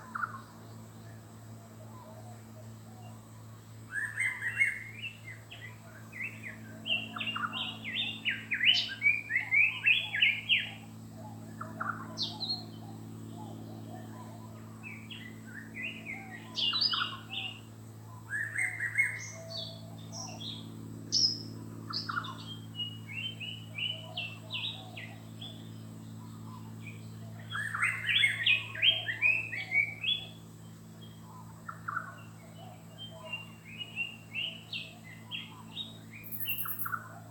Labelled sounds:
Rainbow Pitta (Pitta iris)
- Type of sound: song